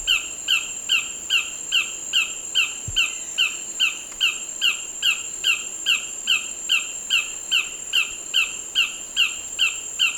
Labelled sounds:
Choco Tapaculo (Scytalopus chocoensis)
- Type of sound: song